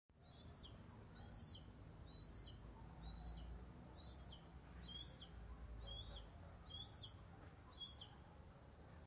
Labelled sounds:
Harris's Hawk (Parabuteo unicinctus)
- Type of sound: desconozco
- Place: Luján de Cuyo, Luján de Cuyo, Mendoza, Argentina
- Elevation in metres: 950
- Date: 2015-08-01 19:30
- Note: lo grabé como pude con el celular, el video no es bueno, el audio es lo mejor que grabé, no está modificado ni filtrado, estuvo toda la tarde de una rama a otra y a los cables con el mismo canto, como perdido, llamando a alguien, o su cria o su bandada, de apariencia rapaz, de unos 50cm aprox. gracias